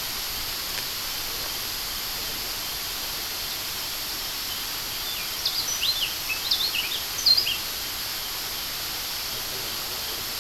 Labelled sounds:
Oya Tabu White-eye (Zosterops crookshanki)
- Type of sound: song